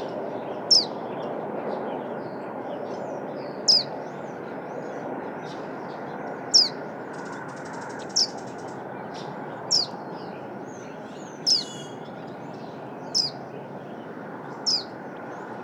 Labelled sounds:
Verdin (Auriparus flaviceps)
- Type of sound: call